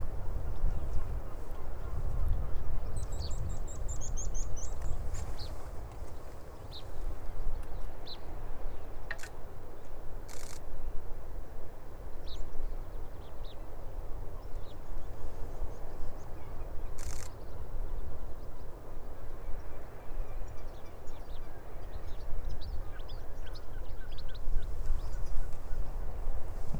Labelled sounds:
Richard's Pipit (Anthus richardi)
- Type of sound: call
- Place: Ponta da Atalaia, Portugal
- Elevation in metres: 40
- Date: 2022-11-26 07:33